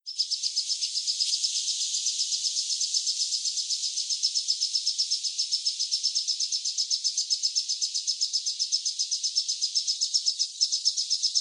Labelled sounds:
Pemba Sunbird (Cinnyris pembae)
- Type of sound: alarm call
- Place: Maziwa Ngombe_eastern_Pemba_island, Tanzania
- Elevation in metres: 11
- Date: 2022-01-11